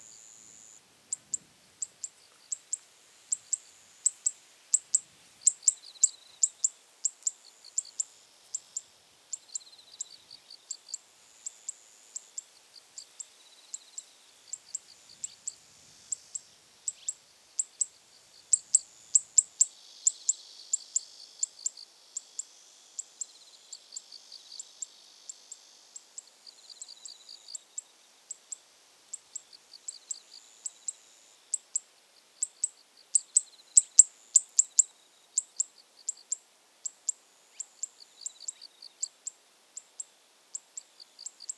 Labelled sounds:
Zitting Cisticola (Cisticola juncidis)
- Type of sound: song
- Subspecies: tinnabulans
- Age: adult
- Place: 大宁水库及其东部永定河废弃河道, Beijing, China
- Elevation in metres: 60
- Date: 2022-08-27 13:07
- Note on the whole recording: one of several calls from the great plain of the FDA. a very excited bird fluying in a great circle in the area, the closest with no more than two meters from my head!